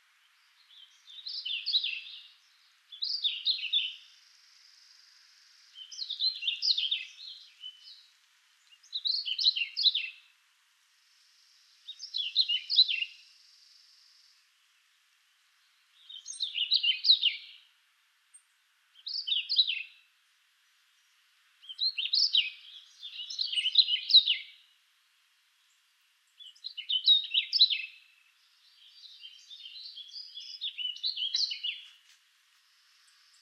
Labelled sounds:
Warbling Vireo (Vireo gilvus)
- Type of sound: song